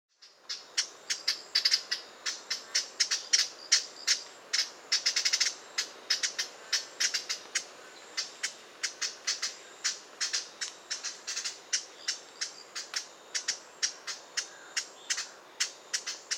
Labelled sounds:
Japanese Bush Warbler (Horornis diphone)
- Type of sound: call
- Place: Yambaru area, Okinawa, Japan
- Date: 2015-05-28 7:00